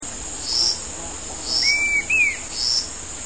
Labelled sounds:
Yellow-crowned Tyrannulet (Tyrannulus elatus)
- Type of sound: call
- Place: Sajta, Cochabamba, Bolivia
- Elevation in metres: 250
- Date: 1994-11-30 13:00